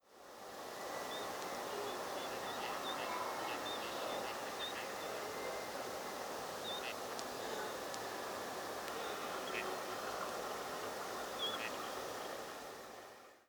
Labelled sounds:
Gadwall (Mareca strepera)
- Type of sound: nocturnal flight call
- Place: Tarnos, Landes, Nouvelle-Aquitaine, France
- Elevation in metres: 40
- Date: 2021-04-05 21:21